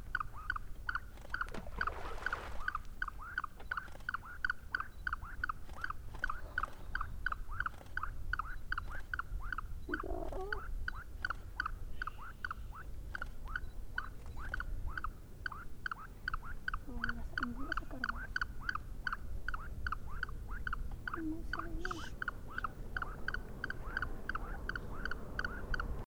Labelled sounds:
Andean Goose (Chloephaga melanoptera)
- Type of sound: alarm call